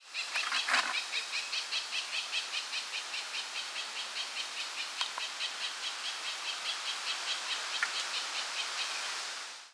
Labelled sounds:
Echo Parakeet (Psittacula eques)
- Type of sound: call
- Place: Black River, Mauritius
- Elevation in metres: 360
- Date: 2013-02-26 06:30